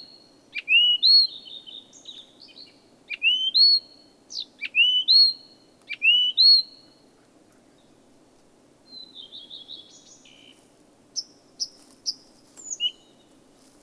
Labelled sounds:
Blyth's Reed Warbler (Acrocephalus dumetorum)